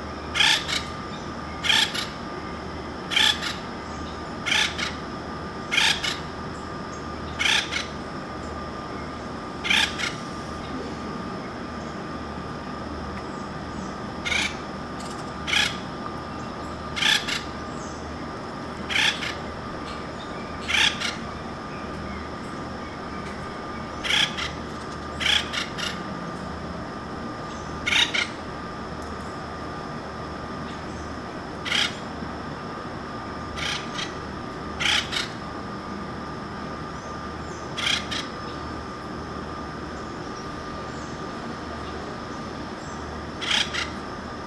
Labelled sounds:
Acorn Woodpecker (Melanerpes formicivorus)
- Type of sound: song